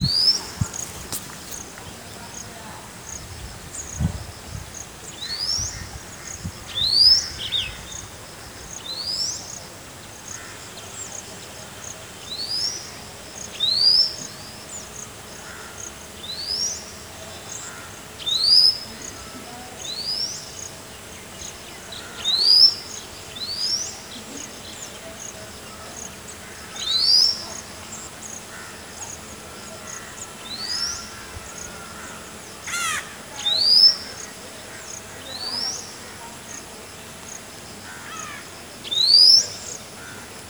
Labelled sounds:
White-browed Wagtail (Motacilla maderaspatensis)
- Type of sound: call
- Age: adult
- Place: Malappuram, Kerala, India
- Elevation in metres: 340
- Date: 2019-09-11 11:30
- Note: Two wagtails calling